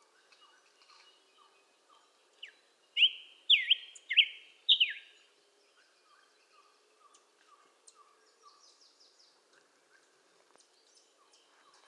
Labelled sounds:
Hepatic Tanager (Piranga hepatica)